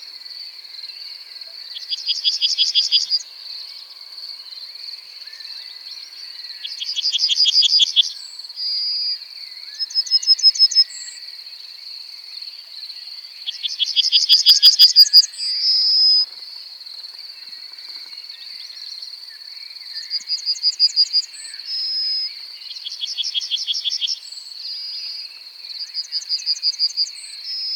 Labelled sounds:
Yellowhammer (Emberiza citrinella)
- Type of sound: song